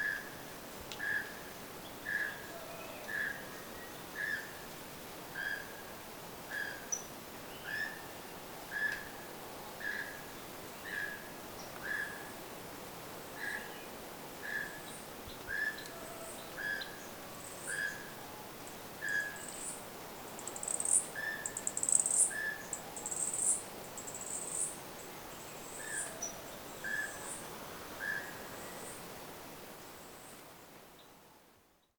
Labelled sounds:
Choco Toucan (Ramphastos brevis)
- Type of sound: song